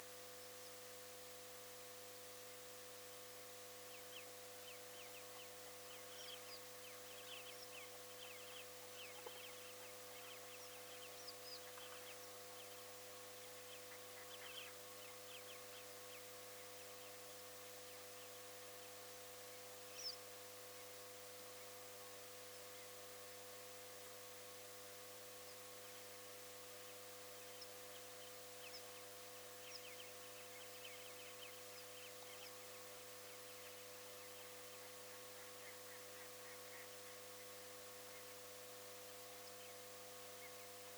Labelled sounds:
Marsh Sandpiper (Tringa stagnatilis)
- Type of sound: nocturnal flight call
- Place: Stepnoy, Sozak, South Kazakhstan Province, Kazakhstan
- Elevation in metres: 260
- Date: 2022-04-24 01:08